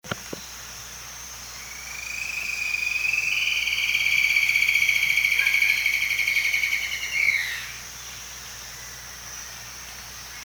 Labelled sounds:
Cinnamon-throated Woodcreeper (Dendrexetastes rufigula)
- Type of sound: song
- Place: Cristalino Jungle Lodge, Alta Floresta, Mato Grosso, Brazil
- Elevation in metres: 260
- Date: 2018-10-28 06:00
- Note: From a small patch of terra firme forest, about 40ft away